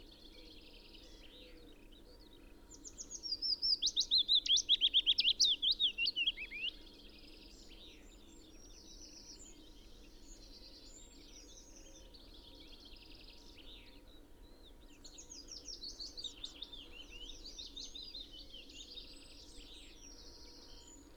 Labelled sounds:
Willow Warbler (Phylloscopus trochilus)
- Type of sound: song
- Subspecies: trochilus
- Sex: male
- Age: adult
- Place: Ryedale District (near Helperthorpe), North Yorkshire, England, United Kingdom
- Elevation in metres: 80
- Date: 2020-05-30 06:38
- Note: Willow warbler 2 song ... dpa 4060s in parabolic to MixPre3 ... not edited ... background noise